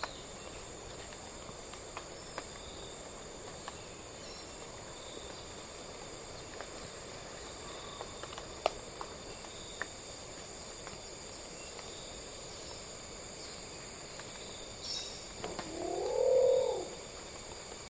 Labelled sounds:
Pacific Imperial Pigeon (Ducula pacifica)
- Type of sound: call